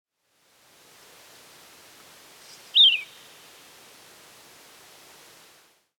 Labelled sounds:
Horsfield's Bronze Cuckoo (Chrysococcyx basalis)
- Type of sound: call
- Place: Nombinnie Nature Reserve, New South Wales, Australia
- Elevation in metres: 160
- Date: 2021-10-08 03:30
- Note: Call at night